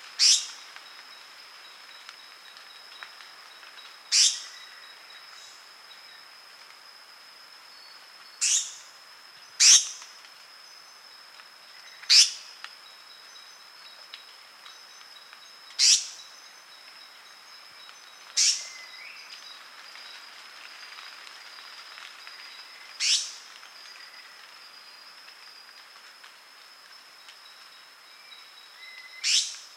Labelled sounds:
Black-cheeked Gnateater (Conopophaga melanops)
- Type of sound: call